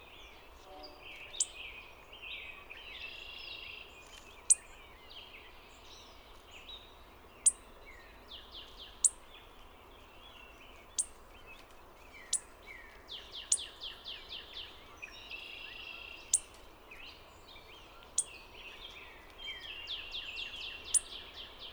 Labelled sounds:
Nashville Warbler (Leiothlypis ruficapilla)